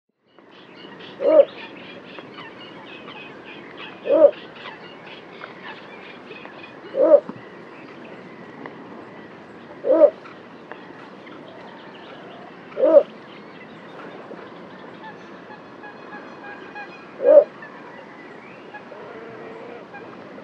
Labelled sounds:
Little Bittern (Ixobrychus minutus)
- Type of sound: song
- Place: Villars-les-Dombes, Ain, Rhône-Alpes, France
- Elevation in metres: 280
- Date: 2011-05-21